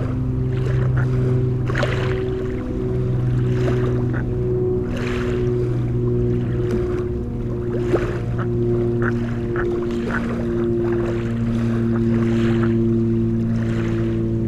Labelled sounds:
Common Merganser (Mergus merganser)
- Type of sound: call